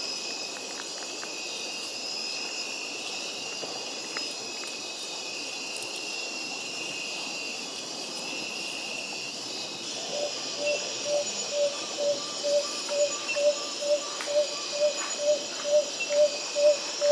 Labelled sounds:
Tawny-bellied Screech Owl (Megascops watsonii)
- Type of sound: song